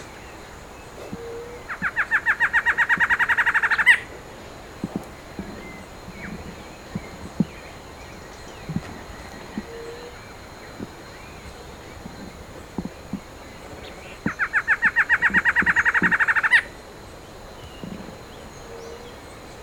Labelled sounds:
Barred Antshrike (Thamnophilus doliatus)
- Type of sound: song
- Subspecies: albicans
- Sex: male
- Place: near La Minca below RNA El Dorado, Sierra de Santa Marta, Magdalena, Colombia
- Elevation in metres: 800
- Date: 2016-04-03 09:00